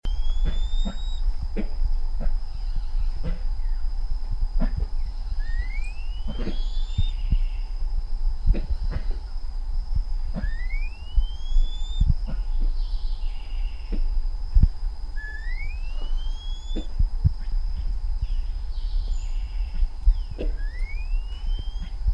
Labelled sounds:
Black-fronted Piping Guan (Pipile jacutinga)
- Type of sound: call
- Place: Ipaba, Ipaba, Minas Gerais, Brazil
- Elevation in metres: 240
- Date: 2015-08-08 10:00